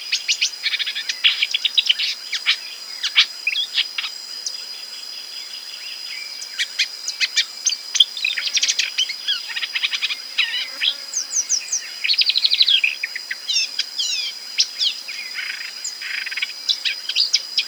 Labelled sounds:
Marsh Warbler (Acrocephalus palustris)
- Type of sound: song